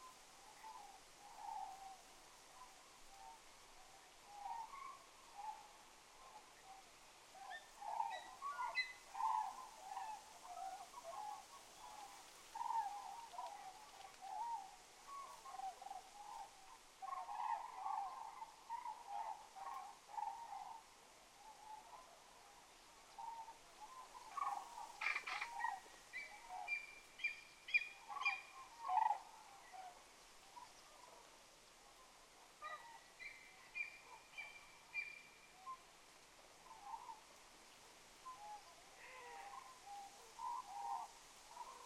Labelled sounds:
Greater Spotted Eagle (Clanga clanga)
- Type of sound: call